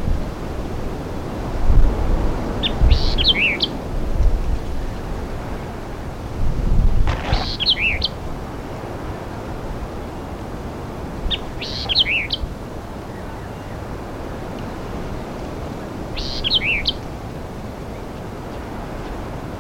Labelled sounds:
White-eyed Vireo (Vireo griseus)
- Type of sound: song